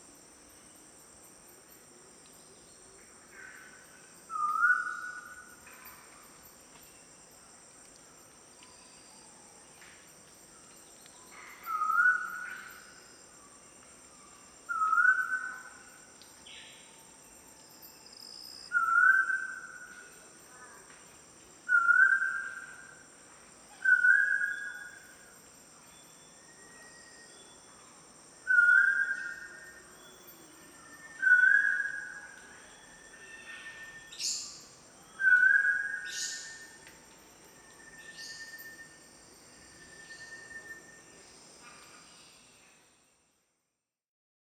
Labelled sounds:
Pacific Koel (Eudynamys orientalis)
- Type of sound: song